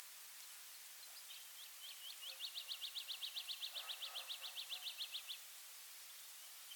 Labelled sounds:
Woodlark (Lullula arborea)
- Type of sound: song
- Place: Alt Camp (near El Pla de Santa Maria), Tarragona, Catalunya, Spain
- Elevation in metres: 320
- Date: 2020-09-16 07:30
- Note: high-pass filtered at 2500Hz; +dB